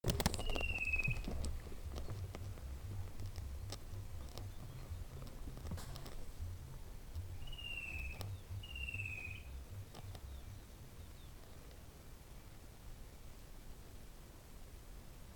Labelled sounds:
Fan-tailed Cuckoo (Cacomantis flabelliformis)
- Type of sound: call
- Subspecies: flabelliformis
- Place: 218 Old Boonjie Road, Topaz, Tablelands Regional, Queensland, Australia
- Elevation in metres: 800
- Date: 2021-10-03 17:00
- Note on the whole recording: Calling well from a large hoop pine near the house, interesting to see the notes repeated variously 2 or 3 times. This species is long overdue for splitting up, with the Fiji birds in particular amazingly distinct vocally